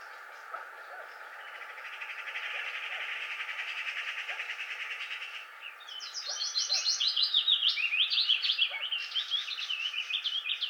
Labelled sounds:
Willow Warbler (Phylloscopus trochilus)
- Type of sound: song